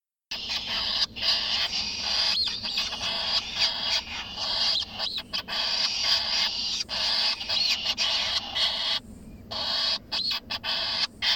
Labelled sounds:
Wedge-rumped Storm Petrel (Hydrobates tethys)
- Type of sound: call, song
- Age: adult
- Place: Tocopilla (near El Loa), Tocopilla, Antofagasta, Chile
- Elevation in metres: 60
- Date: 2024-02-02 02:00
- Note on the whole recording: discovery of the first continental colony for this species. Birds were singing from under rock piles. On this recording, at least two birds are singing. Beside the 'song', some soft calls can be heard (chicks?). The birds were not seen singing, but using flashlight and searching from where the songs were coming from, we could see and identify Wedge-rumped Storm-Petrel